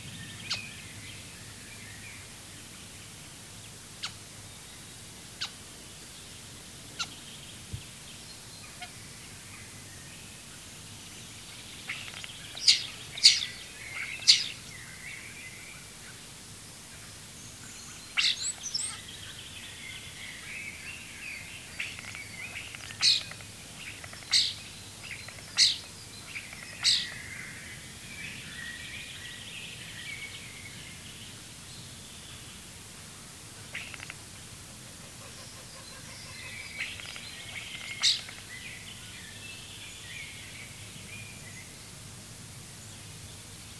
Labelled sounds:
Common Starling (Sturnus vulgaris)
- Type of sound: song